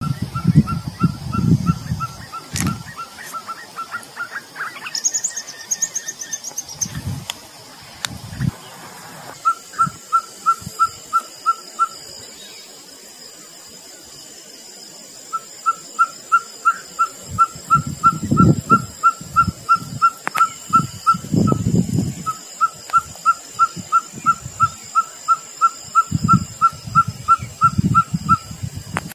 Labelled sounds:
Ferruginous Pygmy Owl (Glaucidium brasilianum)
- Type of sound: call, song
- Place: Willacy County, Texas, United States
- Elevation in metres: 0
- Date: 2016-03-10 19:00